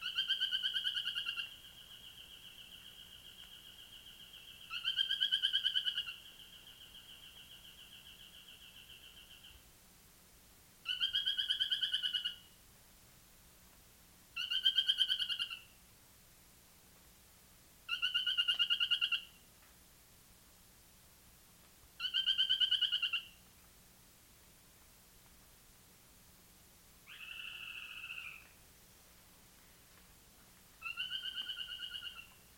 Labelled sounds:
Narino Tapaculo (Scytalopus vicinior)
- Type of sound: song